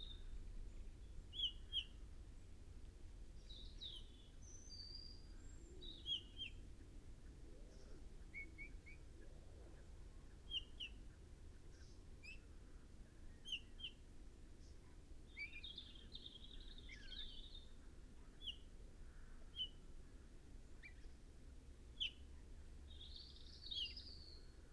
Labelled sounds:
Eurasian Bullfinch (Pyrrhula pyrrhula)
- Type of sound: call